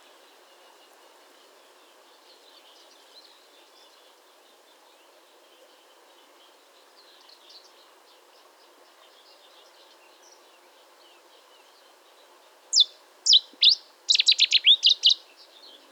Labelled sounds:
Cetti's Warbler (Cettia cetti)
- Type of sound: song